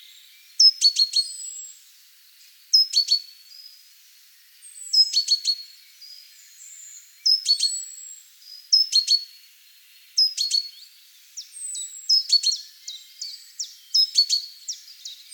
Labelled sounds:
Great Tit (Parus major)
- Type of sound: alarm call
- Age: adult
- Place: Quinçay, Vienne, Poitou-Charentes, France
- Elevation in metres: 130
- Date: 2020-04-03 19:03